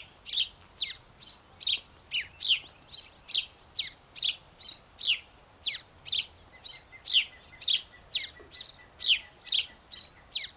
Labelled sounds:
House Sparrow (Passer domesticus)